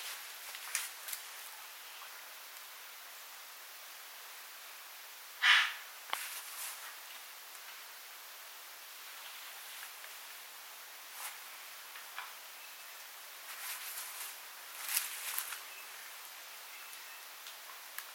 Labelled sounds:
Crested Satinbird (Cnemophilus macgregorii)
- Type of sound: call
- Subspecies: sanguineus
- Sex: male
- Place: Enga Province; Kumul Lodge, Papua New Guinea
- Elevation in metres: 2800
- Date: 2019-09-09 16:30
- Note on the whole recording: About half a dozen calls from single individual